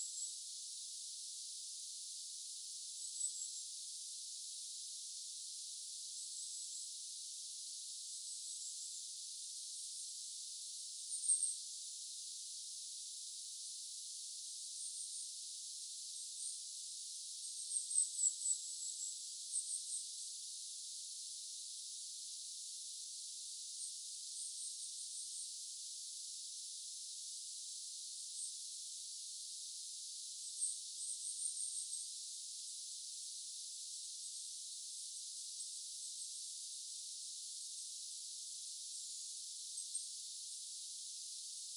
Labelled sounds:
Goldcrest (Regulus regulus)
- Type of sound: call